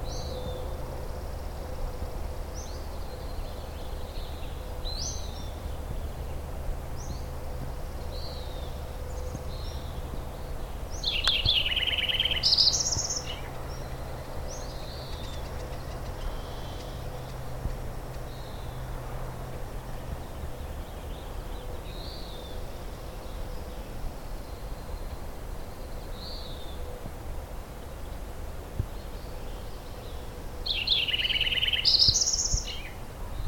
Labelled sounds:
Lincoln's Sparrow (Melospiza lincolnii)
- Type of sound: song